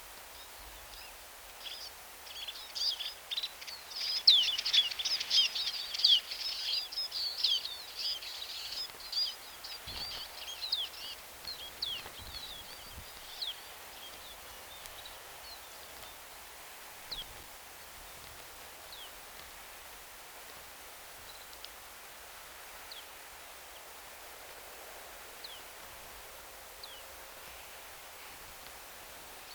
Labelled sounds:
Snow Bunting (Plectrophenax nivalis)
- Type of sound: flight call
- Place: Armorique Natural Regional Park (near Ouessant), Finistère, Bretagne, France
- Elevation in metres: 30
- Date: 2021-11-11 08:00